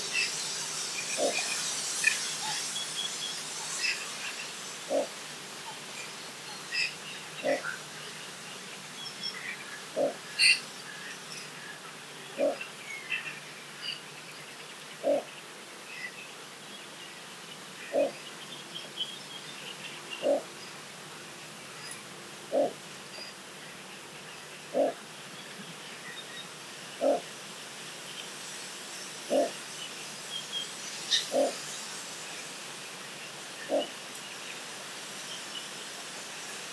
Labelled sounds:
Little Bittern (Ixobrychus minutus)
- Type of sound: call